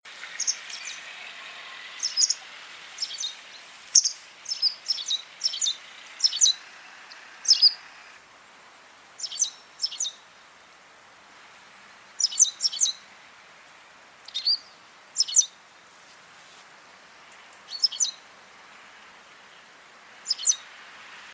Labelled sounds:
White Wagtail (Motacilla alba)
- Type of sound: call
- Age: adult
- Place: Plouha, Côtes-d'Armor, Bretagne, France
- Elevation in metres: 10
- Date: 2020-12-04 17:00
- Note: Two birds: alba and yarrellii